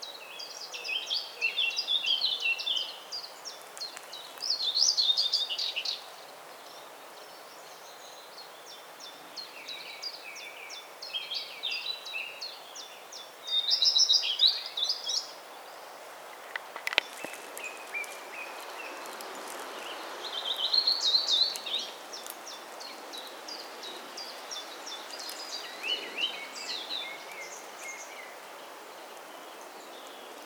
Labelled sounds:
Common Redstart (Phoenicurus phoenicurus)
- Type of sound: song